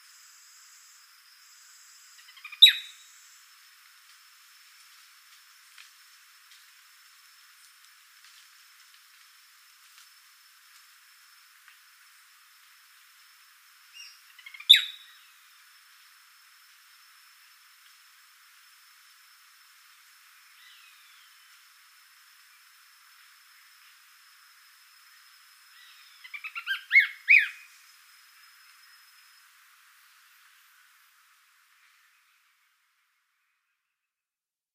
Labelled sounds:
Greyish Mourner (Rhytipterna simplex)
- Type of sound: song
- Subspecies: simplex
- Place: Reserva Ecológica de Guapi Açu (REGUA), RJ, Brazil
- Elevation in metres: 30
- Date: 2015-09-06 12:30